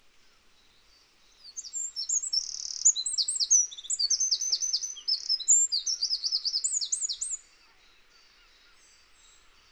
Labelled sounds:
Eurasian Wren (Troglodytes troglodytes)
- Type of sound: song
- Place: Fécamp, Seine-Maritime, Normandie, France
- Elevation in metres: 20
- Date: 2020-06-07 07:10
- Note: Tascam DR05 - Dodotronic AOM5024L parabole. And the ocean in background